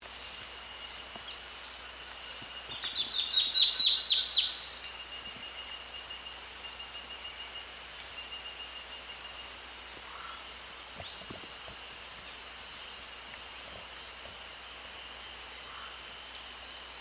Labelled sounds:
Black-throated Antbird (Myrmophylax atrothorax)
- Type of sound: call, song
- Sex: female, male
- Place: Cristalino Jungle Lodge, Alta Floresta, Mato Grosso, Brazil
- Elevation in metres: 260
- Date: 2018-10-06 07:30
- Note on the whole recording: About 15ft away in patch of tropical deciduous forest. Male singing and both male and female give call notes at end of recording